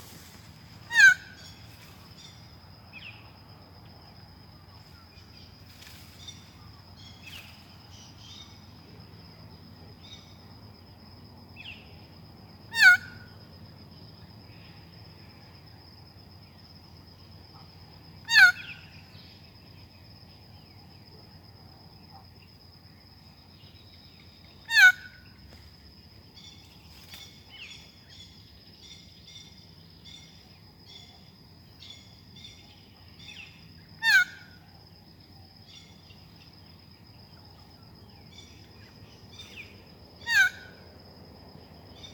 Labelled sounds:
Helmeted Friarbird (Philemon buceroides)
- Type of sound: call
- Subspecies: gordoni
- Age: adult
- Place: Nightcliff, Darwin Municipality, Northern Territory, Australia
- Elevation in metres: 10
- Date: 2021-09-18 06:33
- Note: calls made just on dawn, from single bird in small tree, about 2 m above ground